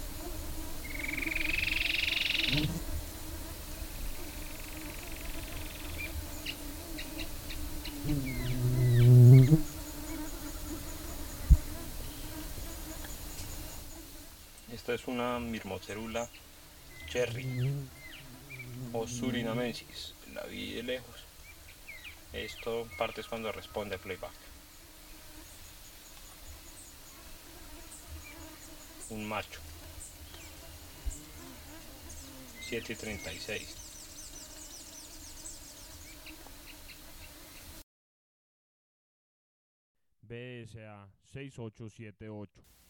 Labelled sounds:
Cherrie's Antwren (Myrmotherula cherriei)